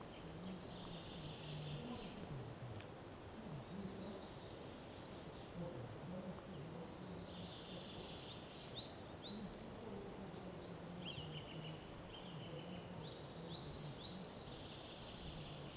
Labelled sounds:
Coal Tit (Periparus ater)
- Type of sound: song
- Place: Myslivka, Dolyns'kyi district, Ivano-Frankivsk Oblast, Ukraine
- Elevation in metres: 1000
- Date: 2023-04-29 18:00